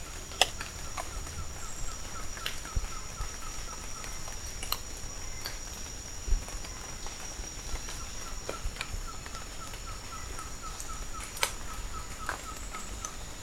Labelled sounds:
Green-backed Trogon (Trogon viridis)
- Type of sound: song
- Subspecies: viridis
- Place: Morelia, Caquetá, Colombia
- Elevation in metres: 280
- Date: 2015-12-12 07:07